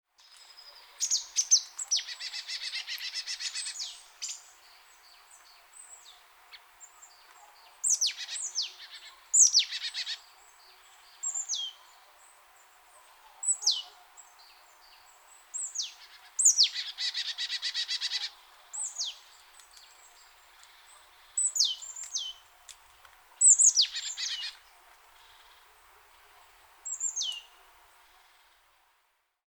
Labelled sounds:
Marsh Tit (Poecile palustris)
- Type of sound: call
- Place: Gmina Iłowo-Osada (near Iłowo-Osada), Działdowo County, Warmian-Masurian Voivodeship, Poland
- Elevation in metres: 140
- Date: 2013-12-29 11:30
- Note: Habitat: wet deciduous forest